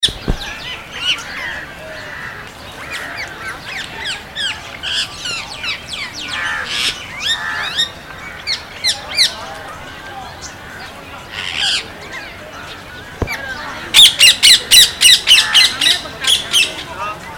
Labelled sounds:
Rose-ringed Parakeet (Psittacula krameri)
- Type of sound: call
- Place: Al Mamzar Beach Park, Dubai, United Arab Emirates
- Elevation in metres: 0
- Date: 2018-12-02 09:00
- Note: Recorded with my ZOOM H5 Handy Recorder. High Pass Filter in Audacity applied 2 birds sitting in a tree in Al Mamzar Beach Park and then takes off Picture 1 Picture 2